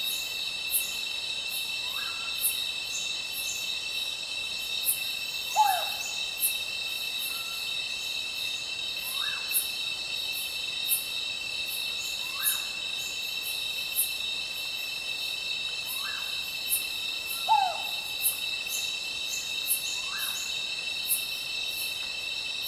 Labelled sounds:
Sunda Scops Owl (Otus lempiji)
- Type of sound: song